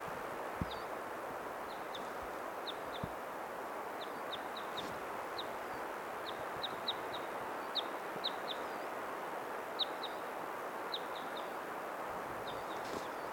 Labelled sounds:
Red Crossbill (Loxia curvirostra)
- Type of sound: flight call
- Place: Great Britain, Highland Council, Scotland, United Kingdom
- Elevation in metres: 300
- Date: 2020-03-09 11:30